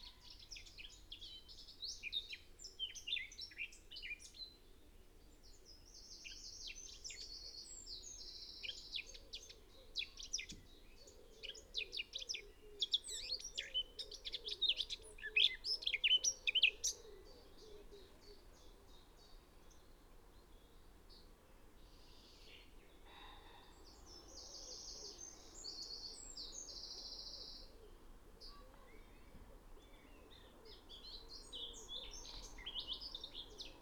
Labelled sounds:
Eurasian Blackcap (Sylvia atricapilla)
- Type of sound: song